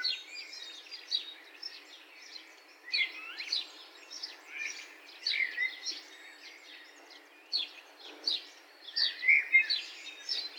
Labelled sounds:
House Sparrow (Passer domesticus)